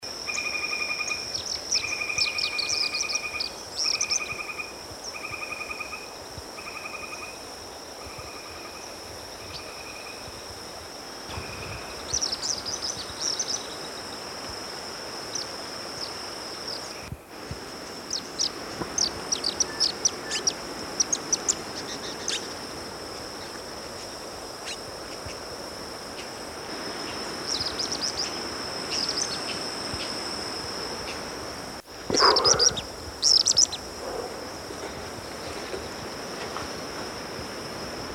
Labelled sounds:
Grey-rumped Swift (Chaetura cinereiventris)
- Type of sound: call
- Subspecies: sclateri
- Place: Napo: km 11.6 Narupa-Loreto road, Ecuador
- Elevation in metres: 1350
- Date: 2005-03-25 17:20
- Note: Over humid primary forest